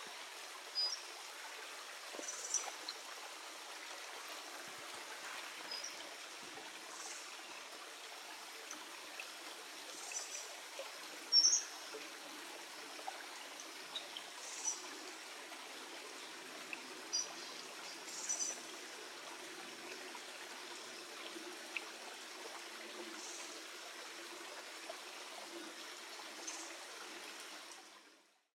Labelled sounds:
Japanese Tit (Parus minor)
- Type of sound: call